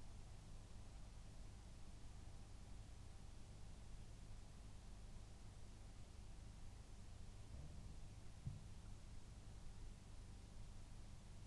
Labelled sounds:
Tawny Owl (Strix aluco)
- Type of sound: call